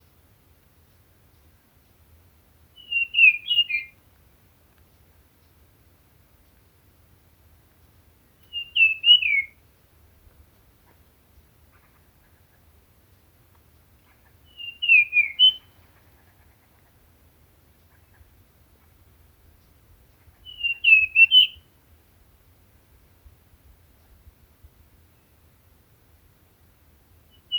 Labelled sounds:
Olive-flanked Ground Robin (Cossypha anomala)
- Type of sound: call, song
- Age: adult
- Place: Mipande, Kilolo, Iringa Region, Tanzania
- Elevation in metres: 2000
- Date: 2021-08-21 12:30